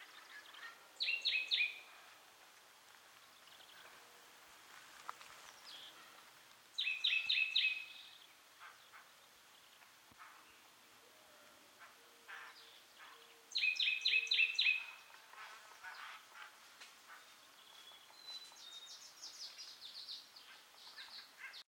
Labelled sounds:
Oak Titmouse (Baeolophus inornatus)